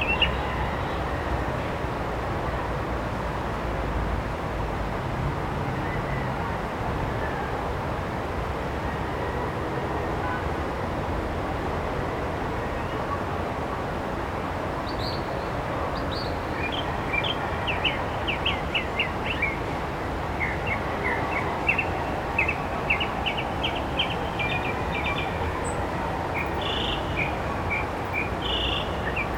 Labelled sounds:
Northern Mockingbird (Mimus polyglottos)
- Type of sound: song